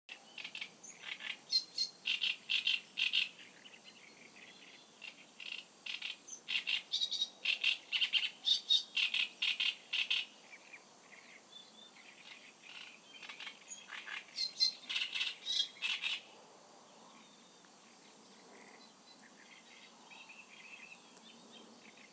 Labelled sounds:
Great Reed Warbler (Acrocephalus arundinaceus)
- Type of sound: song
- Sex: male
- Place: Develi, Kayseri, Turkey
- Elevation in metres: 1100
- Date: 2021-06-10 14:30